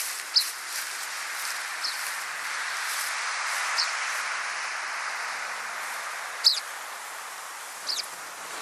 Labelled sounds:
Richard's Pipit (Anthus richardi)
- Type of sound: flight call
- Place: Morieux, Côtes-d'Armor, Bretagne, France
- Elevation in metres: 10
- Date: 2021-01-20 12:00